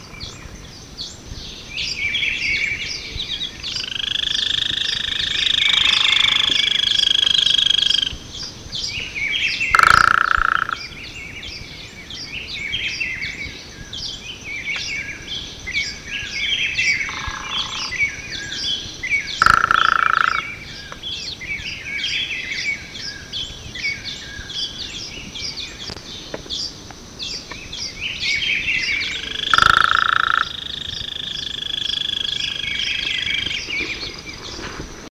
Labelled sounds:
Scarlet-backed Woodpecker (Veniliornis callonotus)